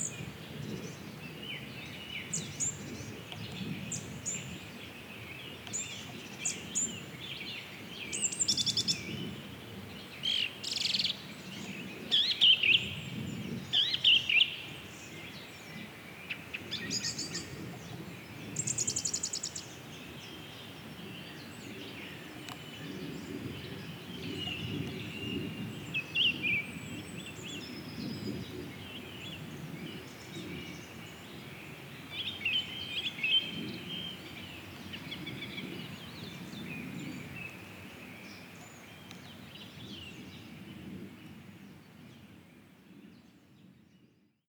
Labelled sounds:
Song Thrush (Turdus philomelos)
- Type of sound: song